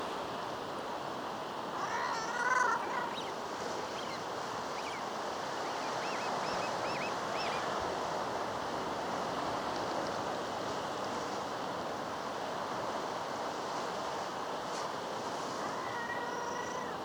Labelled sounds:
Common Murre (Uria aalge)
- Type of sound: begging call, call
- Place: Onverdarnes, Iceland
- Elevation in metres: 0
- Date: 2018-07-17 16:00